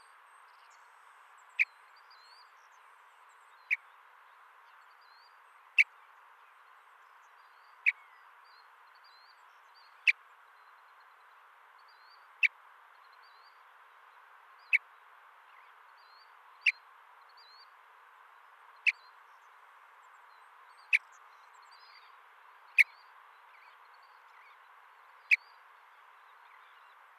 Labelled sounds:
Western Meadowlark (Sturnella neglecta)
- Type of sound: call